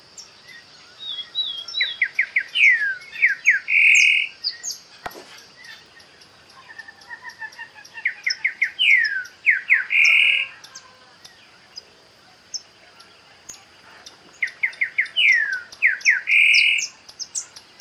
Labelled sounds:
Blue-grey Saltator (Saltator coerulescens)
- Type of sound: duet, song
- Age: adult
- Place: Piscicultura - Goiânia, Goiânia, Goiás, Brazil
- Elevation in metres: 700
- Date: 2020-10-22 5:52